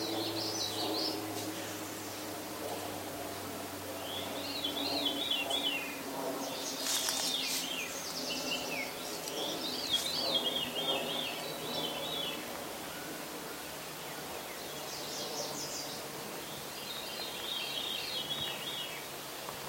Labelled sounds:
Veery (Catharus fuscescens)
- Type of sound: song